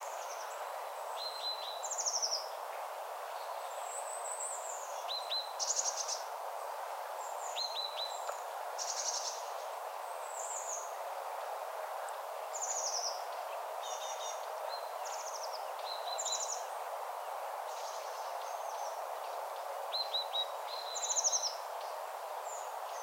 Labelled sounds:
Eurasian Blue Tit (Cyanistes caeruleus)
- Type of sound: call
- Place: Siebentischwald, Augsburg, Bavarian Swabia, Bavaria, Germany
- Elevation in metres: 500
- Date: 2014-08-25 09:30